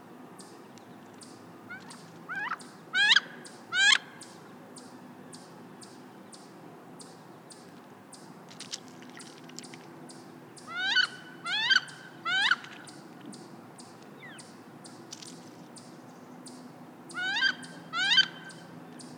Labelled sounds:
Wood Duck (Aix sponsa)
- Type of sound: call